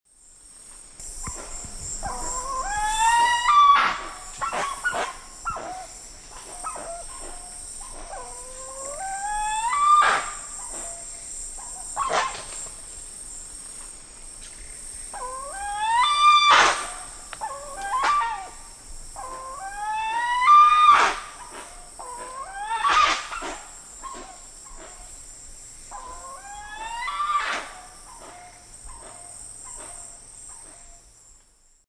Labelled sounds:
Spix's Guan (Penelope jacquacu)
- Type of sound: call
- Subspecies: jacquacu
- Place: Sucumbíos: 'Sacha Lodge', n bank Río Napo, Ecuador
- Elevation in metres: 220
- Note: Moore et al. 2013: Bird Sounds of Ecuador DVD Group near nest